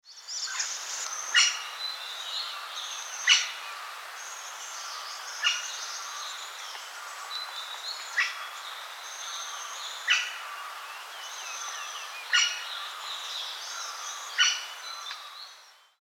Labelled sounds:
Greater Yellownape (Chrysophlegma flavinucha)
- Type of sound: call
- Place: Shemgang, Bhutan
- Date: 2000-03-29